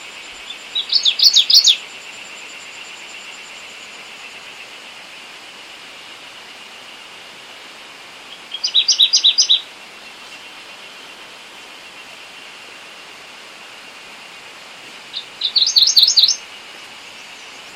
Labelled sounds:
Grey-crowned Warbler (Phylloscopus tephrocephalus)
- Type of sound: song
- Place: Foping Nature Reserve, Qinling Mountains, Shaanxi, China
- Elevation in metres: 1600
- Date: 2015-05-27 10:30